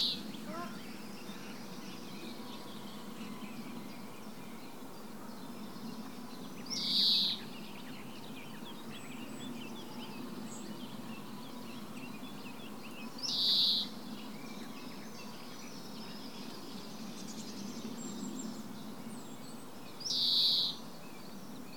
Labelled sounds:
European Greenfinch (Chloris chloris)
- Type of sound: song